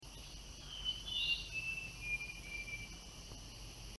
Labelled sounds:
Moustached Babbler (Malacopteron magnirostre)
- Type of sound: call, song
- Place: Taman Negara National Park, Malaysia
- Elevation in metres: 110
- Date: 2018-08-03 06:54